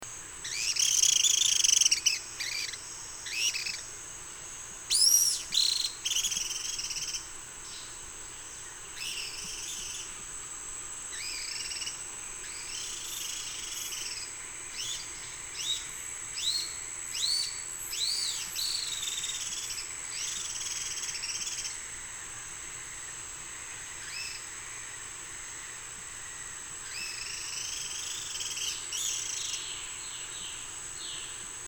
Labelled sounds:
Orange-eyed Flatbill (Tolmomyias traylori)
- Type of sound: call, song
- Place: Yasuní Research Station, Parque Nacional Yasuní, Orellana, Ecuador
- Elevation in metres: 250
- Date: 2011-01-09 14:30
- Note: response to playback. Bird was unseen and off focus, hence the poor quality of the recording